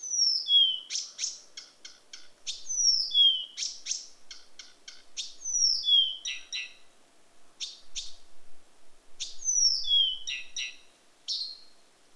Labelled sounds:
Blyth's Reed Warbler (Acrocephalus dumetorum)